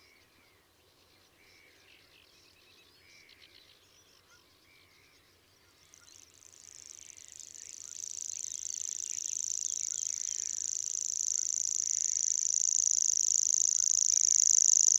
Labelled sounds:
Common Grasshopper Warbler (Locustella naevia)
- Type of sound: song